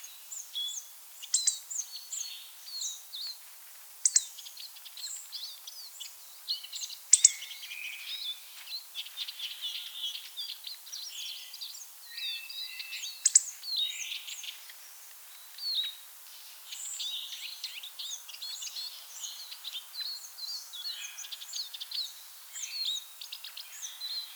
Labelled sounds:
Hawfinch (Coccothraustes coccothraustes)